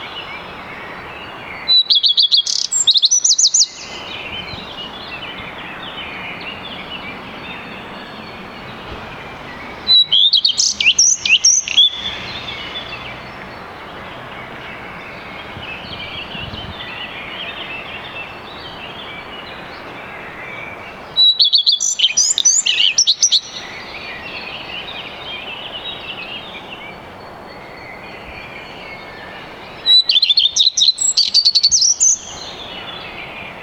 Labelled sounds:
Common Redstart (Phoenicurus phoenicurus)
- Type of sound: song